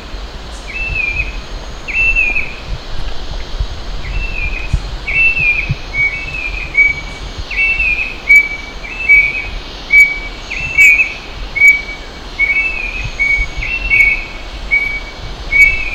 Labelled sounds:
Stripe-breasted Wren (Cantorchilus thoracicus)
- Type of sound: song